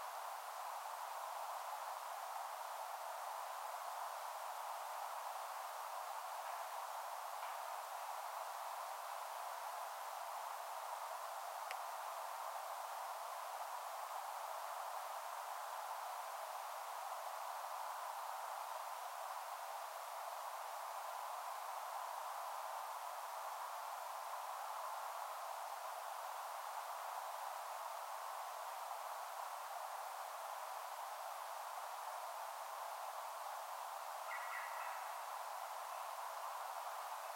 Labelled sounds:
European Green Woodpecker (Picus viridis)